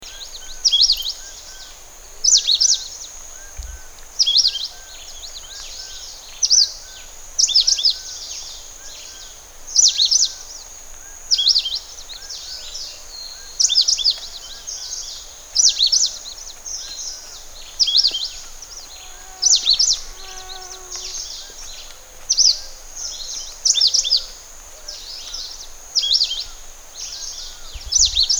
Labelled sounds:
Coal-crested Finch (Charitospiza eucosma)
- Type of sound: canto
- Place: Área 9 - Consultoria Terracal, Guadalupe-PI, Piauí, Brazil
- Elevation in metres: 180
- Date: 2015-03-26 05:40
- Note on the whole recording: remarks:6 indivíduos; habitat:Cerrado/Caatinga; recorder:Sony PCM-M10; microphone:Sennheiser ME-066; volume setting:6.; weather:Ensolarado